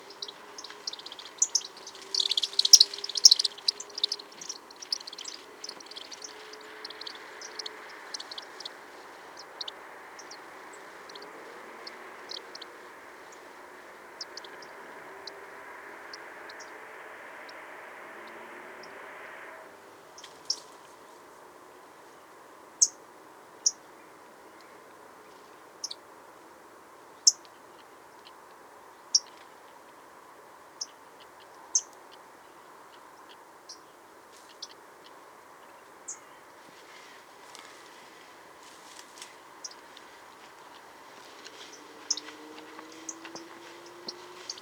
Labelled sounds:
Yellowhammer (Emberiza citrinella)
- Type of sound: flight call
- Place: Aerodrome of Toussus-le-Noble (near Toussus-le-Noble), Yvelines, Île-de-France, France
- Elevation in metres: 150
- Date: 2019-09-11 08:30